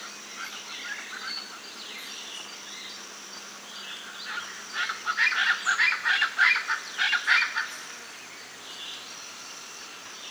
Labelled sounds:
East Brazilian Chachalaca (Ortalis araucuan)
- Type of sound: duet